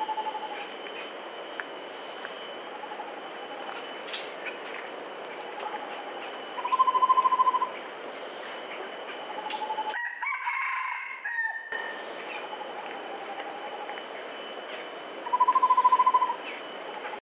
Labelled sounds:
Chestnut-winged Babbler (Cyanoderma erythropterum)
- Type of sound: call